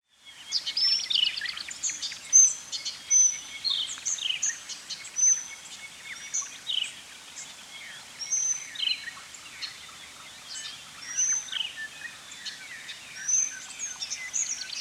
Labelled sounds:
Inland Thornbill (Acanthiza apicalis)
- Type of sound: imitation, song
- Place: Nombinnie Nature Reserve, New South Wales, Australia
- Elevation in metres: 160
- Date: 2021-10-06 18:30
- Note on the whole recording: Includes mimicry of Horsfield's Bronze Cuckoo